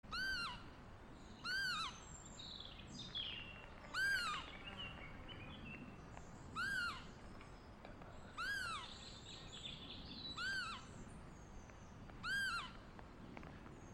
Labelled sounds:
Northern Lapwing (Vanellus vanellus)
- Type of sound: alarm call
- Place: Gemeinde Weinburg (near Grub), Sankt Pölten-Land, Niederösterreich, Austria
- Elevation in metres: 320
- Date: 2015-06-13 08:30
- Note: Bird was flying in circles for several times, always calling, then occasionally lands in field